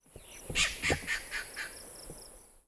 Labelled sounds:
Stork-billed Kingfisher (Pelargopsis capensis)
- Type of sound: call
- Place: South Andaman, Andaman and Nicobar Islands, India
- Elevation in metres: 10
- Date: 2016-10-25 06:30
- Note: Bird on exposed perch had been calling regularly but stopped as I approached; just one final call before perching in silence